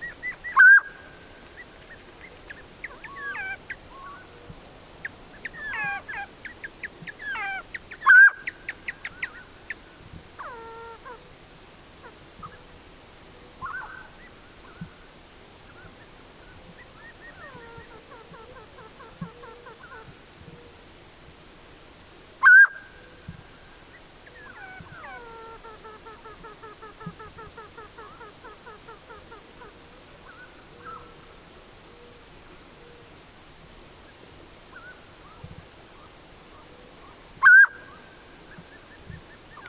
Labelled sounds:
Mountain Quail (Oreortyx pictus)
- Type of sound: call